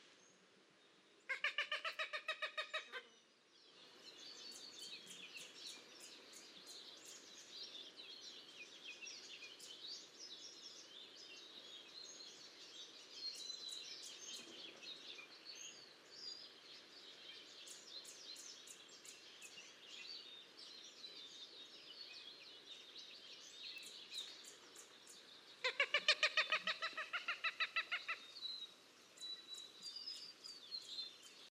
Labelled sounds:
Cooper's Hawk (Accipiter cooperii)
- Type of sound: call